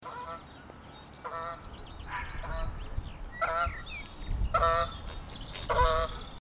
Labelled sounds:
Canada Goose (Branta canadensis)
- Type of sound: call
- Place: London Borough of Richmond upon Thames (near London), Greater London, England, United Kingdom
- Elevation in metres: 0
- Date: 2014-04-16 10:00